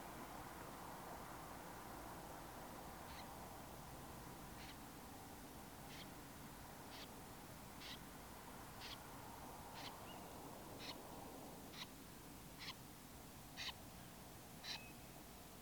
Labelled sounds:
Common Snipe (Gallinago gallinago)
- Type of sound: flight call
- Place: Broadland District (near Haveringland), Norfolk, England, United Kingdom
- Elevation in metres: 0
- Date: 2022-10-02 19:00
- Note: Recorded just after dusk